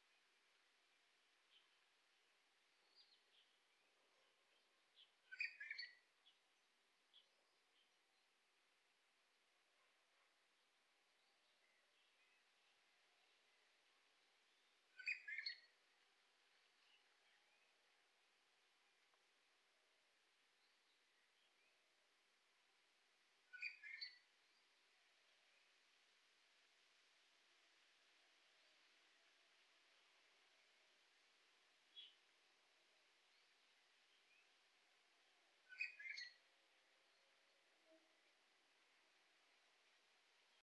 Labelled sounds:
Grey Treepie (Dendrocitta formosae)
- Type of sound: song